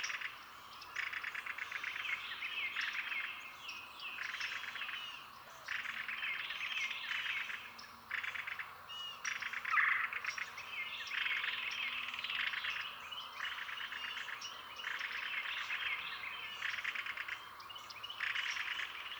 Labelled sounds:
Belted Kingfisher (Megaceryle alcyon)